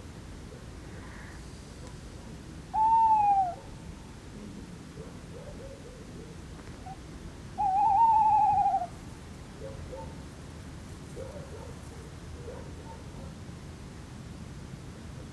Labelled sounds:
Tawny Owl (Strix aluco)
- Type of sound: song